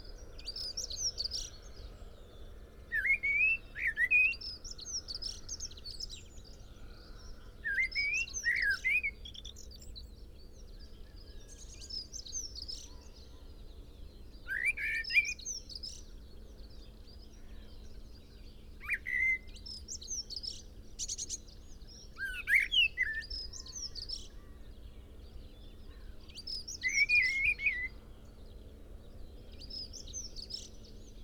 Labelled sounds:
Common Blackbird (Turdus merula)
- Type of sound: song